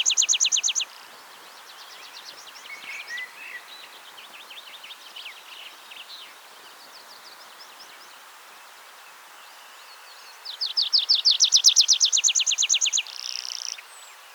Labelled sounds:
Tree Pipit (Anthus trivialis)
- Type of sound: song